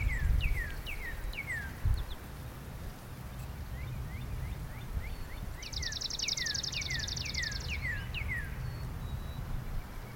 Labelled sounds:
Swamp Sparrow (Melospiza georgiana)
- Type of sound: song